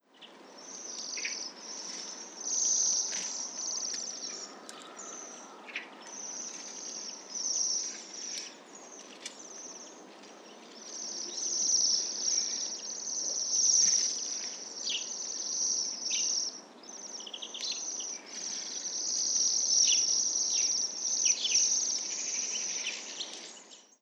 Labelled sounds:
Bohemian Waxwing (Bombycilla garrulus)
- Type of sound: call
- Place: Umeå stad, Västerbottens län, Sweden
- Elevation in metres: 10
- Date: 2021-12-09 10:00